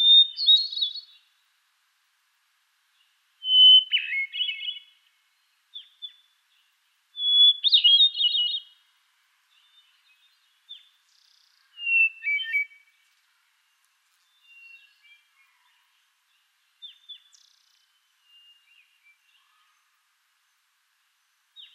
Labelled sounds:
Hermit Thrush (Catharus guttatus)